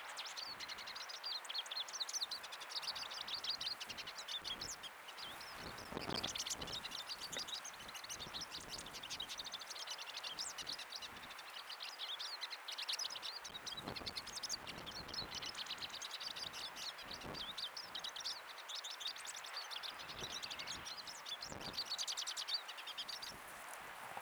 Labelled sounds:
Black-chinned Siskin (Spinus barbatus)
- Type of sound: song